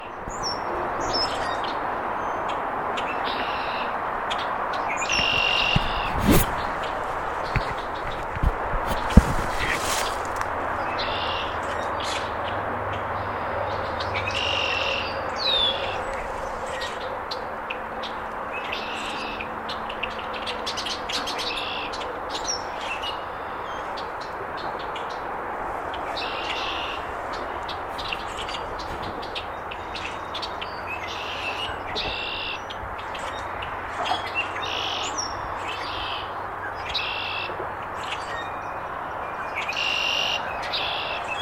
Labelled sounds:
Red-winged Blackbird (Agelaius phoeniceus)
- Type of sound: call, song
- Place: BENNETT MEADOWS, NORTHFIELD, MA, United States
- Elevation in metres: 500
- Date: 2011-04-11